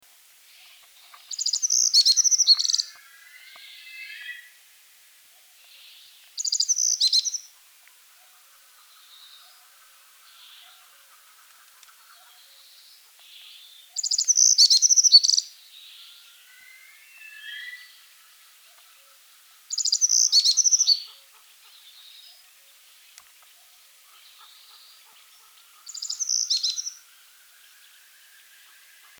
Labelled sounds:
Brown Accentor (Prunella fulvescens)
- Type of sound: song
- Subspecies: dahurica
- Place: Baga Bogt, Baruunbayan-Ulaan, Övörkhangai, Mongolia
- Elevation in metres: 2450
- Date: 2017-05-27 06:29